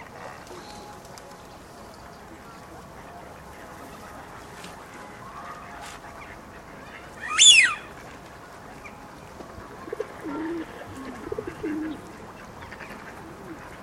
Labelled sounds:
Eurasian Wigeon (Mareca penelope)
- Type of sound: call